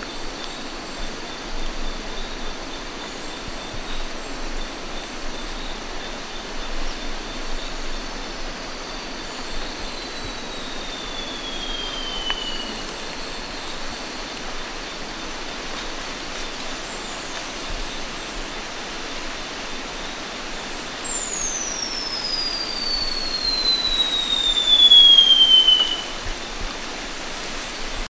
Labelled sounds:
Sharpbill (Oxyruncus cristatus)
- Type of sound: canto